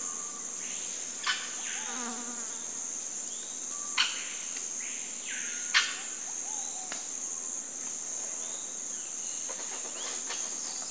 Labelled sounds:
Crested Oropendola (Psarocolius decumanus)